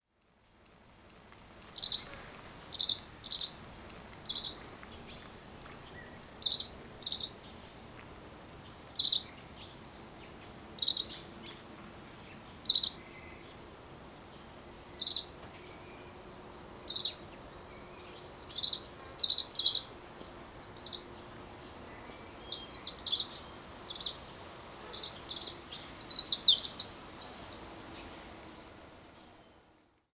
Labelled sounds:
Two-barred Warbler (Phylloscopus plumbeitarsus)
- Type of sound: call, song
- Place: Haiwan Forest Park, Fengxian, Shanghai, China
- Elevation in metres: 0
- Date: 2023-05-21 07:35